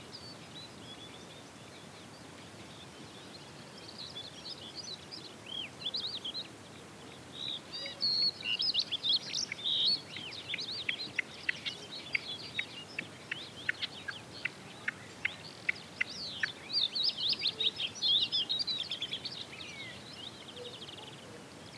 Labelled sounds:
Red-legged Partridge (Alectoris rufa)
- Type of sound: song